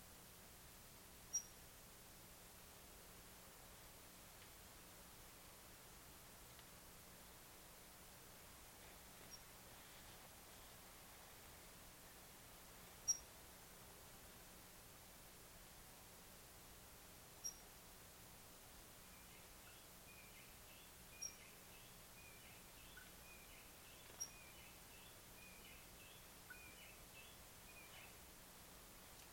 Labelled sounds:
Bluish Flowerpiercer (Diglossa caerulescens)
- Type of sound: call